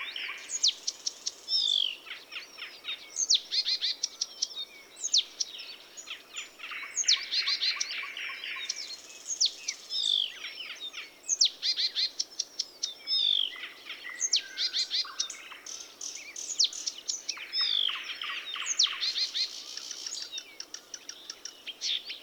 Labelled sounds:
Blyth's Reed Warbler (Acrocephalus dumetorum)